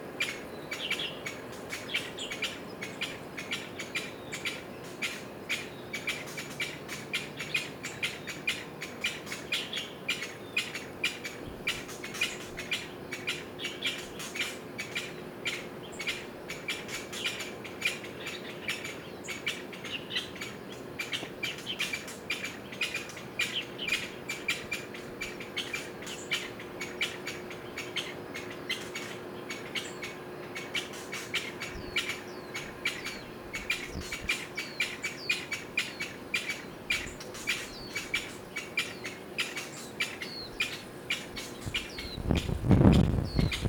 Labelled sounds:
Taiwan Bamboo Partridge (Bambusicola sonorivox)
- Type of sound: call
- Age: adult
- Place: Fongde Village, Shanshang Township, Tainan County, Taiwan
- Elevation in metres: 40
- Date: 2019-12-21 08:10
- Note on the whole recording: A possibly agitated call with base sound at around 2500Hz and lots of harmonic sounds above. Very possibly two individuals in this record. Mind the alarm call of the White-rumped Shama in the background